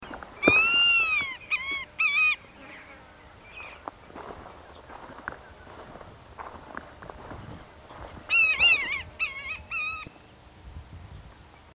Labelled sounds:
White-tailed Hawk (Geranoaetus albicaudatus)
- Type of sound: call
- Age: adult
- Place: Cuiabá, Mato Grosso, Brazil
- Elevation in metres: 750
- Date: 2020-11-11 08:00